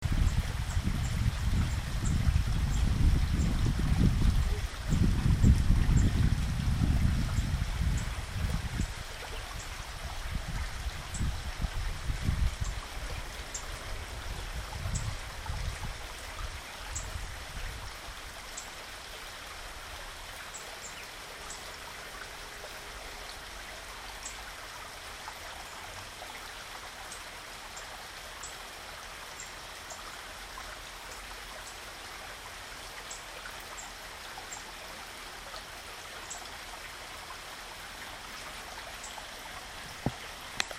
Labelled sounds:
Tropical Parula (Setophaga pitiayumi)
- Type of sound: call
- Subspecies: inornata
- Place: El Zamorano, San Antonio de Oriente, Departamento de Francisco Morazán, Honduras
- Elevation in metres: 750
- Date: 2019-10-06 10:00